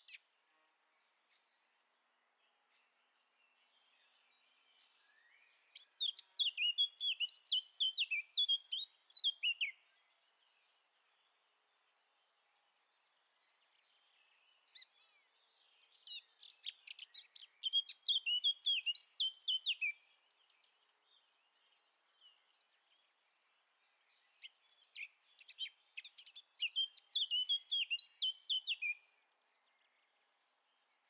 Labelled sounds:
Eurasian Blackcap (Sylvia atricapilla)
- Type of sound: song